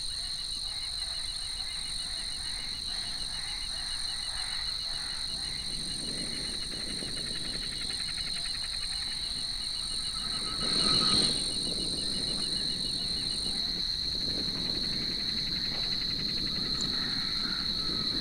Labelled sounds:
South American Snipe (Gallinago paraguaiae)